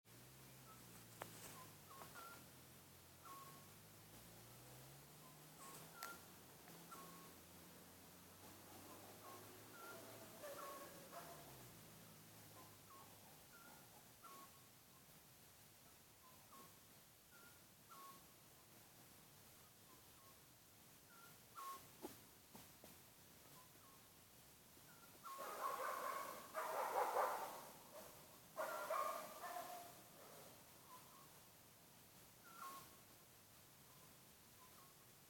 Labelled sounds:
Cyprus Scops Owl (Otus cyprius)
- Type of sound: song
- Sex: female, male
- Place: Paphos, Paphos, Cyprus
- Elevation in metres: 170
- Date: 2015-03-17 21:00
- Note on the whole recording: un-edited